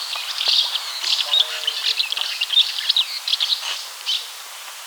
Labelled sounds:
Red-rumped Swallow (Cecropis daurica)
- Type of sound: subsong
- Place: Parque Nacional de Monfragüe (near Torrejón el Rubio), Cáceres, Extremadura, Spain
- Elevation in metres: 260
- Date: 2018-07-01 07:00